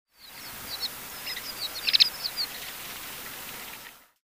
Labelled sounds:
Thick-billed Longspur (Rhynchophanes mccownii)
- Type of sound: flight call
- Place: Davis Pasture, Elgin, Santa Cruz County, Arizona, United States
- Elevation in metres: 1500
- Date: 2018-01-11 12:41
- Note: rattle